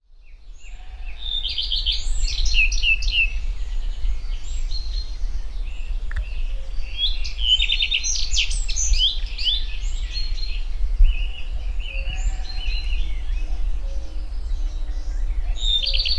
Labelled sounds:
Common Redstart (Phoenicurus phoenicurus)
- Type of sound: song
- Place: Beddgelert, Gwynedd, Wales, United Kingdom
- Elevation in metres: 50
- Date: 2023-05-25 06:14